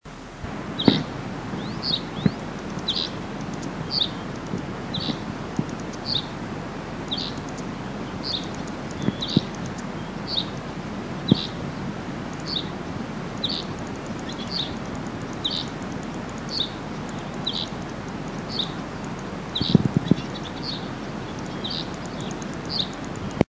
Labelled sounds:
Plain-backed Pipit (Anthus leucophrys)
- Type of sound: song
- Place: Paardeplaats, Lydenburg, Mpumalanga, South Africa
- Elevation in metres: 1900
- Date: 1991-10-04 08:00
- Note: male singing from rock perch